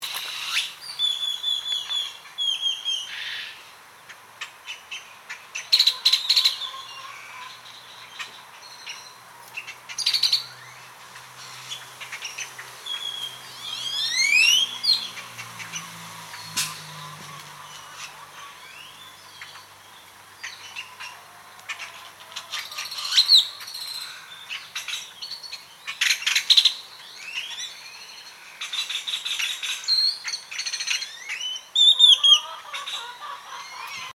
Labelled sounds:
Great-tailed Grackle (Quiscalus mexicanus)
- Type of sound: call, song
- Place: Hotel de Montana, Monteverde, Puntarenas Province, Costa Rica
- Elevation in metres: 1400
- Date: 2020-12-07 06:00
- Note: About 5m away in hotel gardens, numerous birds on night roost